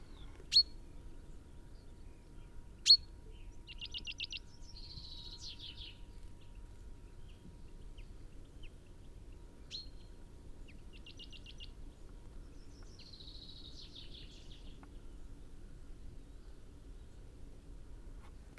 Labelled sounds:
Common Chaffinch (Fringilla coelebs)
- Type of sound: call, song
- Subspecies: coelebs
- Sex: male
- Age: adult
- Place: Ryedale District (near Weaverthorpe), North Yorkshire, England, United Kingdom
- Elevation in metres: 110
- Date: 2021-03-07 08:13